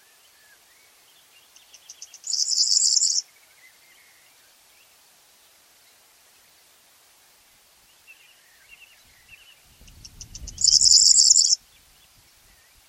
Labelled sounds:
Corn Bunting (Emberiza calandra)
- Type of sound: song